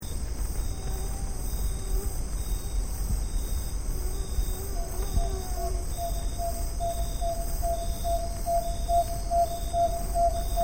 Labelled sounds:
Tawny-bellied Screech Owl (Megascops watsonii)
- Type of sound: song
- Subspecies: usta
- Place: Riberalta, Beni, Bolivia
- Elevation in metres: 135
- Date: 1994-03-27 19:00